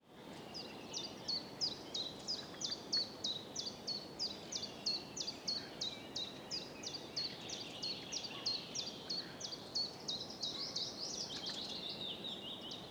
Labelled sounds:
Common Chiffchaff (Phylloscopus collybita)
- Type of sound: song
- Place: Tromsø, Tromsø, Troms og Finnmark, Norway
- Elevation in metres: 30
- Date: 2023-05-15 04:00